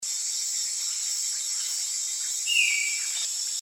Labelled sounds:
Tschudi's Woodcreeper (Xiphorhynchus chunchotambo)
- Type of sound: call
- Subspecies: napensis
- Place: Allpahuayo-Mishana Reserve, Loreto, Peru
- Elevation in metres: 130
- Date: 2013-12-23 08:00
- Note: Response to playback from a bird perched about 4-5m up in small dbh tree (8-10cm) in taller varillal